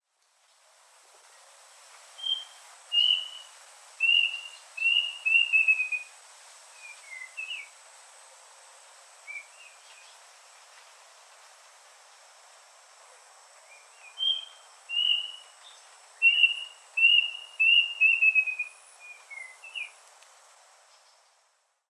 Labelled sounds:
Plaintive Cuckoo (Cacomantis merulinus)
- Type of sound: song
- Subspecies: merulinus
- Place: Tun Fuad Stephens Park, Sabah, Malaysia
- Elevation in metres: 20
- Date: 2023-10-29 12:30